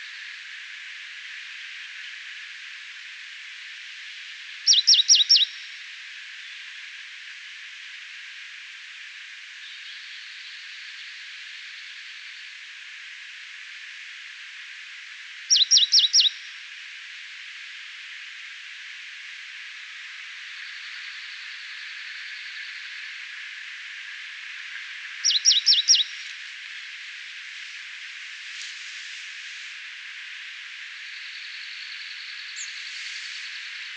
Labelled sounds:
Dusky Warbler (Phylloscopus fuscatus)
- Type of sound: song